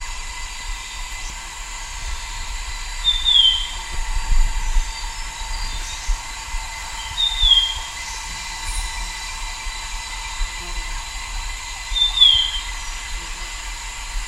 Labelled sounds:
Malayan Black-capped Babbler (Pellorneum nigrocapitatum)
- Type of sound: song
- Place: Trail to Krung Ching Waterfall, Khao Luang National Park, Thailand
- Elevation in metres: 300
- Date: 2015-04-02 09:30